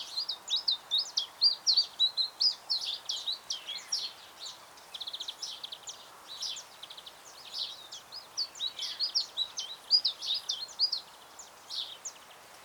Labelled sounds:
Common Chiffchaff (Phylloscopus collybita)
- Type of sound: song